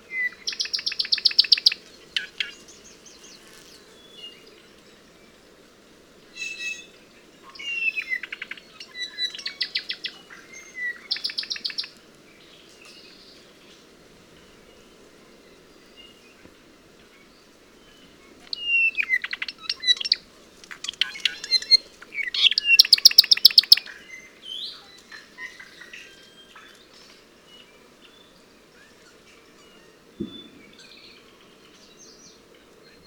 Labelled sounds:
Apapane (Himatione sanguinea)